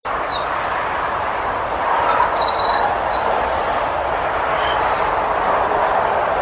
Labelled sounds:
Tropical Kingbird (Tyrannus melancholicus)
- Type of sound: call
- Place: Hassayampa River Preserve, Maricopa County, Arizona, United States
- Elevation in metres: 600
- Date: 2017-09-01 19:00
- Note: I believe the bird in the background (heard first in recording) is a Painted Whitestart (Redstart). Amplification, high pass filter, noise reduction used in Audacity